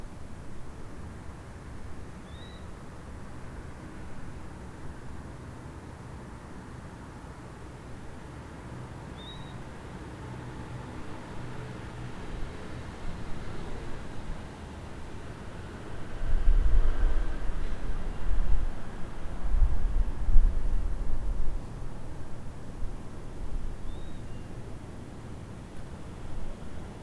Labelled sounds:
Little Grebe (Tachybaptus ruficollis)
- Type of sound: call, flight call
- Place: Amersfoort, Amersfoort, Utrecht, Netherlands
- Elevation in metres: 10
- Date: 2019-04-08 23:10